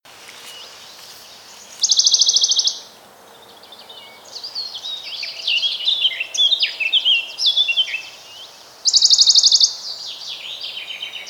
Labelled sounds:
Western Bonelli's Warbler (Phylloscopus bonelli)
- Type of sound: song
- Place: Uddel, Apeldoorn, Gelderland, Netherlands
- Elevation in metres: 30
- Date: 2021-05-20 09:22
- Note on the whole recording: Filtered in low frequency range to decrease distant motorway noise